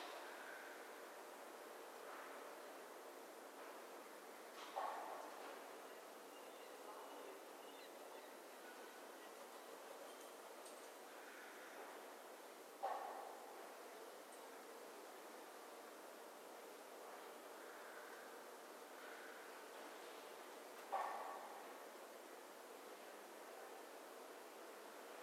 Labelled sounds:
Hooded Crow (Corvus cornix)